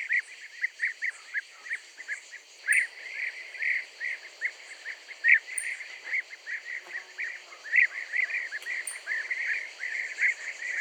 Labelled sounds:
European Bee-eater (Merops apiaster)